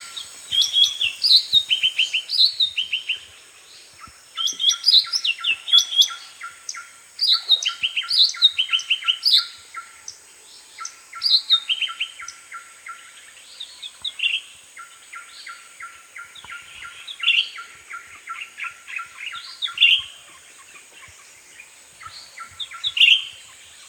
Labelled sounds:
Blue-winged Leafbird (Chloropsis moluccensis)
- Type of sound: song
- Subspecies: moluccensis
- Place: Way Kambas NP, Lampung, Sumatra, Indonesia
- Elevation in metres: 50
- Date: 2009-09-15